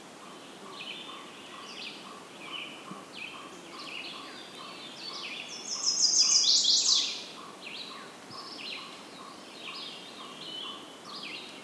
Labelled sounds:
Chestnut-sided Warbler (Setophaga pensylvanica)
- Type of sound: song